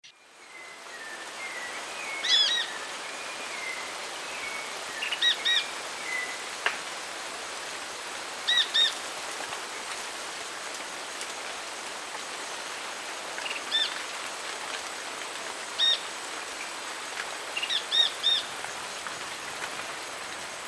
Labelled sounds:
Guianan Streaked Antwren (Myrmotherula surinamensis)
- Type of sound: call, song
- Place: Ouanary aircraft and digue, French Guiana
- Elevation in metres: 2
- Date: 2010-03-11